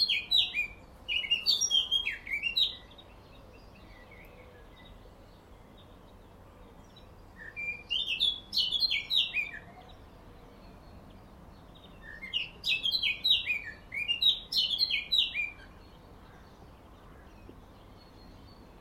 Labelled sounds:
Eurasian Blackcap (Sylvia atricapilla)
- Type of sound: song